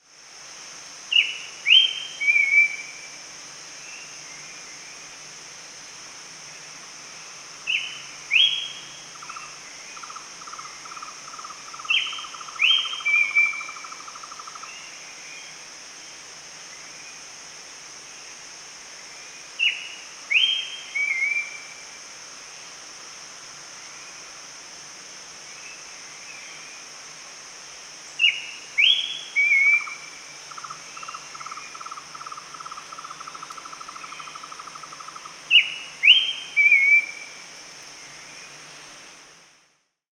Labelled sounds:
Horsfield's Babbler (Malacocincla sepiaria)
- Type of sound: song
- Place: Gunung Halimun NP, West Java, Indonesia
- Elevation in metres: 1300
- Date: 2015-02-18 08:30